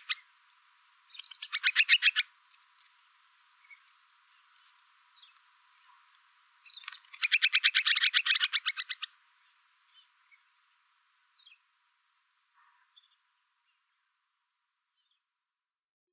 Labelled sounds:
Cardinal Woodpecker (Dendropicos fuscescens)
- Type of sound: call